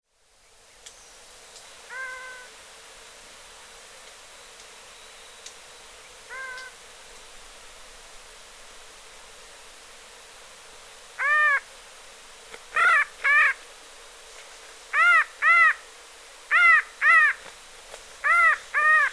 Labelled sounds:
Planalto Slaty Antshrike (Thamnophilus pelzelni)
- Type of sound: alarm call, call
- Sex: female, male
- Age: adult
- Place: Lençóis, Bahia, Brazil
- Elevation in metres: 340
- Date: 2020-07-02 09:30